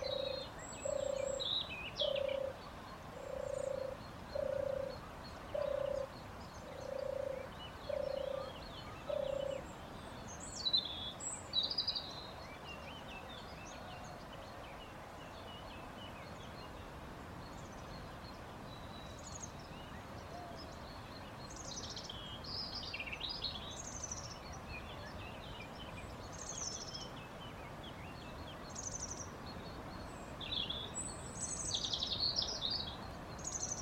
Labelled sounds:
European Turtle Dove (Streptopelia turtur)
- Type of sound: call